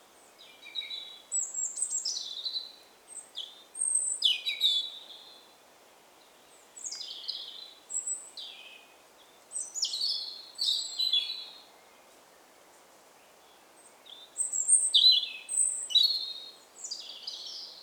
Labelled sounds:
European Robin (Erithacus rubecula)